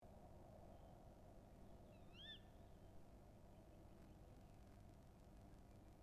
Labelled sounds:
Tawny Owl (Strix aluco)
- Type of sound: nocturnal flight call
- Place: Arrondissement de Lisieux (near Petiville), Calvados, Normandie, France
- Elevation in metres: 20
- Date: 2023-04-27 23:30